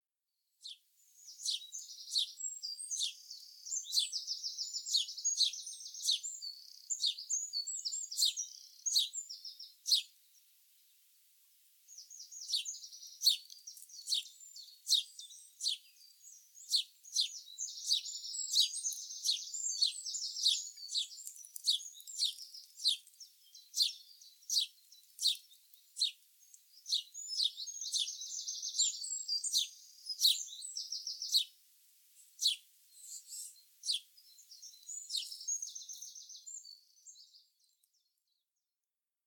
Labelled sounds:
House Sparrow (Passer domesticus)
- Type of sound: song
- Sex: male
- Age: adult
- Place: Arrondissement de Bernay (near Pont-Audemer), Eure, Normandie, France
- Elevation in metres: 80
- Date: 2023-03-31 10:22